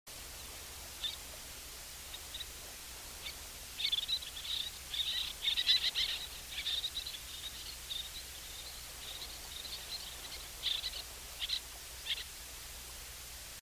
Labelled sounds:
Little Tern (Sternula albifrons)
- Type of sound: flight call
- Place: salinas de bonanza, sanlúcar de barrameda, cádiz, andalucía, Spain
- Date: 2016-08-07